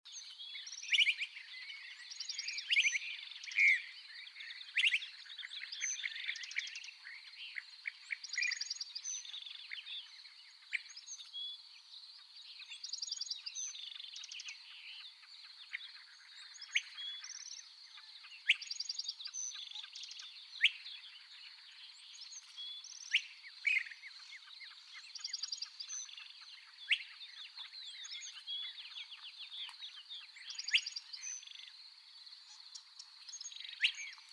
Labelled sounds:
Brown-crested Flycatcher (Myiarchus tyrannulus)
- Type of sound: call
- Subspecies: magister
- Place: Portal, Arizona, United States
- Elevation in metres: 1400
- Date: 2012-07-05 05:01
- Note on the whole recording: pre-sunrise, post-dawn song calls and interactions in the riparian, after leaving the mesquites; divided cut, 2nd part of two